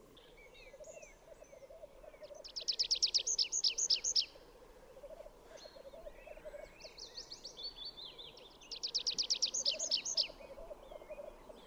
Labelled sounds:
Tree Pipit (Anthus trivialis)
- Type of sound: song